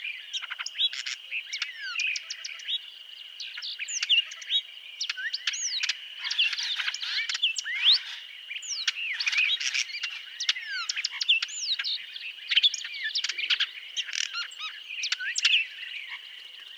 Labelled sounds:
Hooded Oriole (Icterus cucullatus)
- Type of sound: dawn song